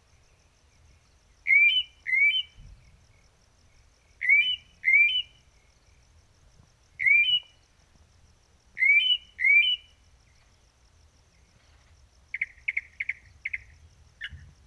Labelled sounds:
Northern Mockingbird (Mimus polyglottos)
- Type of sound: song